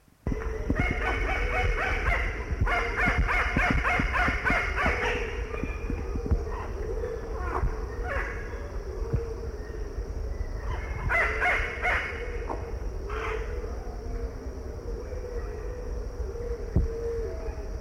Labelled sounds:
Blue-backed Parrot (Tanygnathus sumatranus)
- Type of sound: call
- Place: Talaud, Indonesia
- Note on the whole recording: Previously published on AVoCet as AV5652. Certainty: slightly less than 100%. ID determined by: not specifically indicated; recordist normally sees birds recorded and indicates if any question. GPS: estimate from Google Earth. Recorded August 17-19, 1996 narration sounds slow